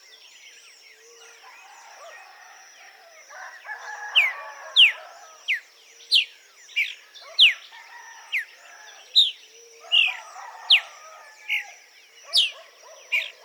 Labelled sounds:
Streaked Saltator (Saltator striatipectus)
- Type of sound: song